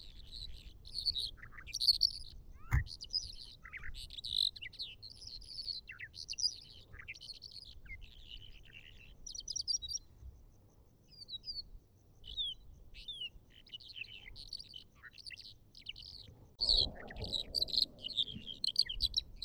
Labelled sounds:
Bimaculated Lark (Melanocorypha bimaculata)
- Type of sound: song